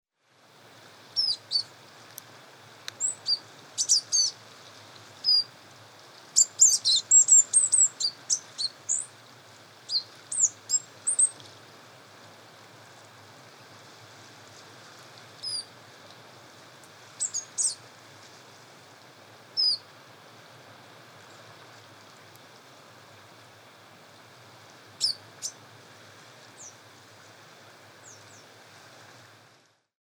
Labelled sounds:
Coal Tit (Periparus ater)
- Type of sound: call
- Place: Sweden Björn, Uppland, Sweden
- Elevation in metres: 0
- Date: 2011-10-27